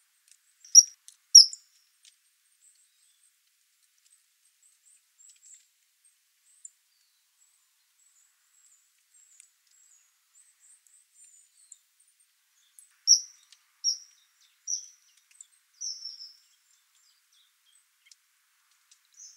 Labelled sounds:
Common Kingfisher (Alcedo atthis)
- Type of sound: call